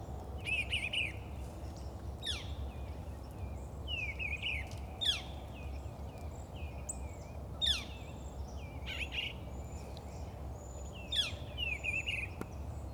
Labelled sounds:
Eastern Bluebird (Sialia sialis)
- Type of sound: flight call, song
- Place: 1 (near Elm Grove), Bossier Parish, Louisiana, United States
- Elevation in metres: 40
- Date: 2015-01-24 09:30
- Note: Several + birds present. Muffled song at 0:08. Flight calls of others in background. Including 4 loud N Flicker calls